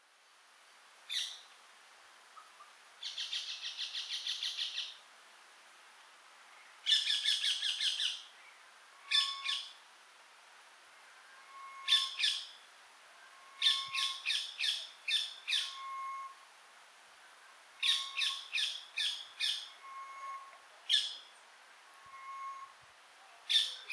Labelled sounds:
Rose-ringed Parakeet (Psittacula krameri)
- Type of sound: call
- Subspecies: krameri
- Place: Le Firdou, Kolda, Casamance, Senegal
- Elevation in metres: 10
- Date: 2017-05-18 18:00